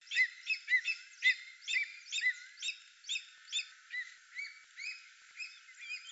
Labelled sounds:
Indian Spotted Eagle (Clanga hastata)
- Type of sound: call
- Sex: female
- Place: Belagavi, Karnataka, India
- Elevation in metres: 750
- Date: 2016-03-17 08:30